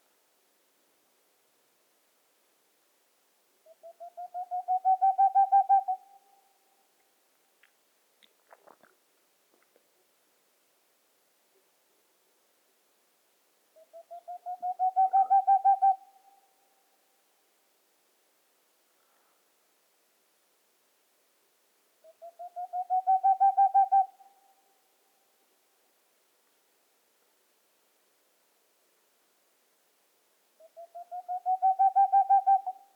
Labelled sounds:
Boreal Owl (Aegolius funereus)
- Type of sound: song